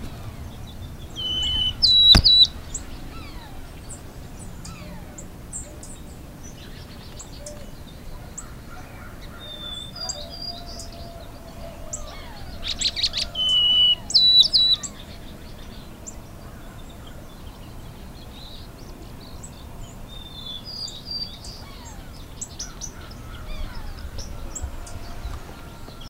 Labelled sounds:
White-crowned Sparrow (Zonotrichia leucophrys)
- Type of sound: song